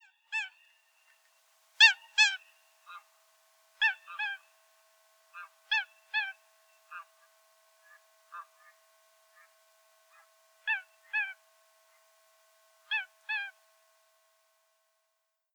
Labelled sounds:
Eurasian Coot (Fulica atra)
- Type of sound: flight call
- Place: Dwingelderveld, Drenthe, Netherlands
- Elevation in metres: 10
- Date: 2016-03-03 22:00